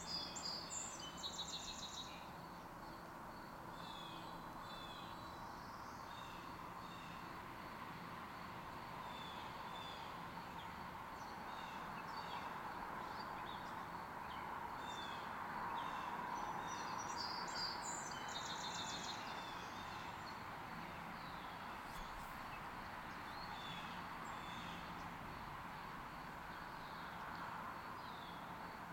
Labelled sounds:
Song Sparrow (Melospiza melodia)
- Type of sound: song